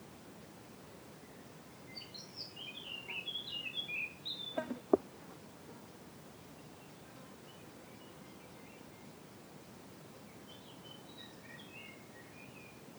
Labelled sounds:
Eurasian Blackcap (Sylvia atricapilla)
- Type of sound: call, song, subsong
- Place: Bobingen / Schwettinger -in Bayern, Germany
- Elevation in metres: 516
- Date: 2019-06-02 15:00